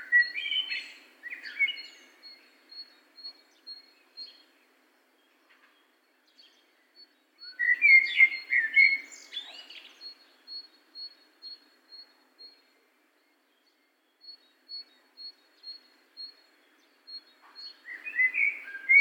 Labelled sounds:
Common Blackbird (Turdus merula)
- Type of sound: song